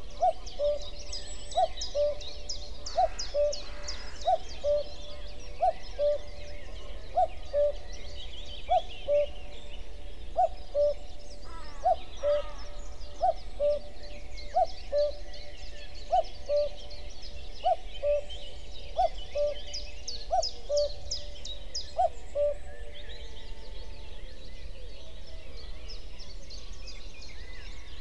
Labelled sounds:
Common Cuckoo (Cuculus canorus)
- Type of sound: song